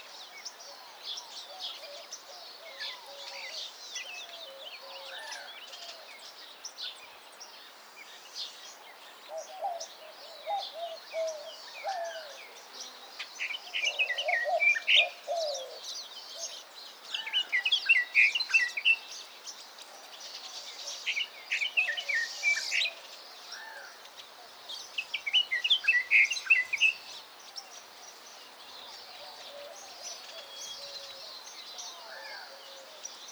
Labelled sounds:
Scott's Oriole (Icterus parisorum)
- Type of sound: song